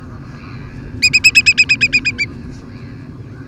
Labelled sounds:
Eurasian Whimbrel (Numenius phaeopus)
- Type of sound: flight call
- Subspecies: phaeopus
- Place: Haastrecht, Krimpenerwaard, Zuid-Holland, Netherlands
- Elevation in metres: 0
- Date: 2021-05-01 09:25